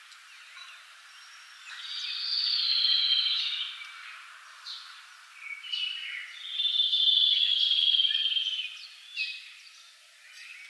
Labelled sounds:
Rufous-tailed Robin (Larvivora sibilans)